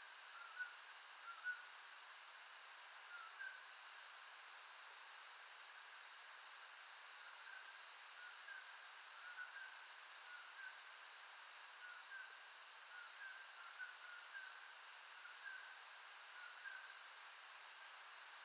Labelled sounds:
Common Poorwill (Phalaenoptilus nuttallii)
- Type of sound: song